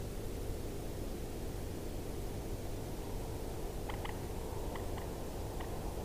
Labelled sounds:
Common Moorhen (Gallinula chloropus)
- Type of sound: nocturnal flight call
- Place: Roosendaal, Roosendaal, Noord-Brabant, Netherlands
- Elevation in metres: 10
- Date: 2020-04-08 01:26